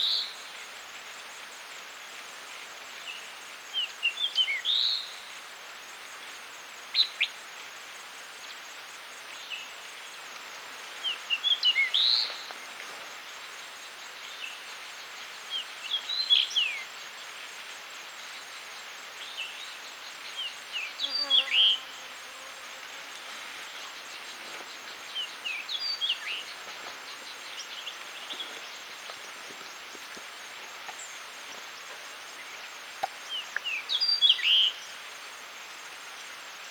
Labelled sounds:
Pied Bush Chat (Saxicola caprata)